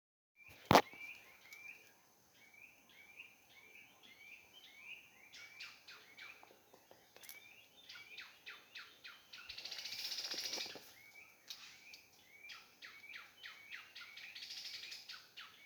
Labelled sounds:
Yellow-eyed Bristlebill (Bleda ugandae)
- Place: Minziro, Missenyi, Kagera Region, Tanzania
- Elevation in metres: 1200
- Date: 2021-01-22 16:00
- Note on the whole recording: Fire-crested Alethe and White-tailed Ant-Thrush they were close to that area